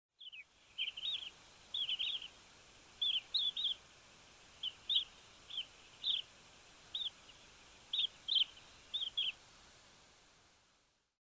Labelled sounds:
Rufous-chested Plover (Charadrius modestus)
- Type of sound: 'Song (flock)
- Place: Reserva Otamendi, Campana, Buenos Aires, Argentina
- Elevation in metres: 40